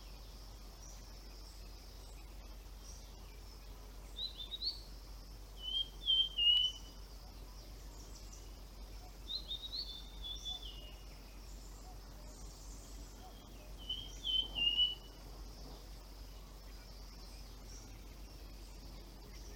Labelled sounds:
Rusty-fronted Barwing (Actinodura egertoni)
- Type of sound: call